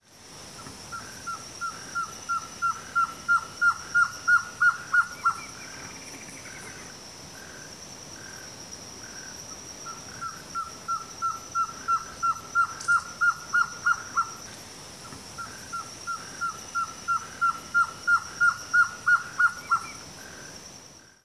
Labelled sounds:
Surucua Trogon (Trogon surrucura)
- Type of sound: song
- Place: San Rafael / Tecoha Guasu . Alto Vera, Itapúa Department, Paraguay
- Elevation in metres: 280
- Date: 2016-11-03 12:30